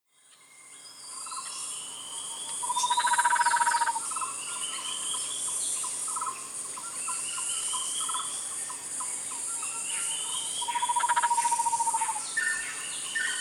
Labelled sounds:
Chestnut-winged Babbler (Cyanoderma erythropterum)
- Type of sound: call
- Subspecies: erythropterum
- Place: Taman Negara National Park, Malaysia
- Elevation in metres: 110
- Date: 1988-03-13 09:00